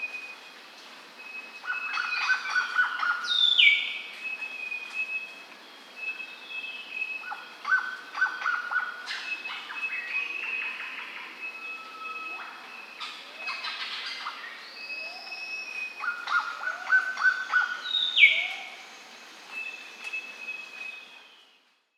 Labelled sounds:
Bower's Shrikethrush (Colluricincla boweri)
- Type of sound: song